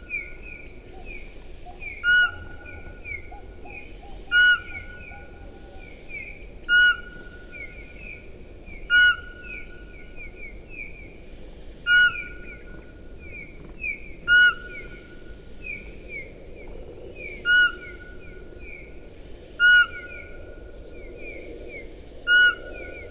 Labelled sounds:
Eurasian Pygmy Owl (Glaucidium passerinum)
- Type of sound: song